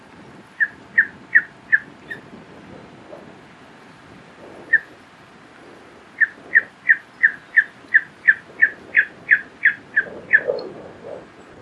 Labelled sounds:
Southern White-fringed Antwren (Formicivora grisea)
- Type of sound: call
- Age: adult
- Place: ESEC de Murici, Murici-AL, Alagoas, Brazil
- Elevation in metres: 600
- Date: 2022-01-11 5:53